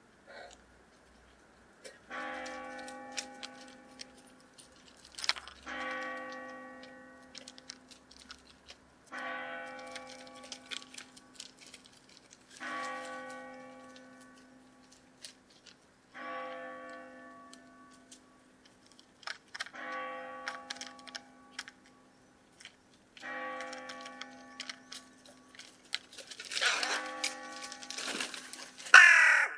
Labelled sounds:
Hooded Crow (Corvus cornix)
- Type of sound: call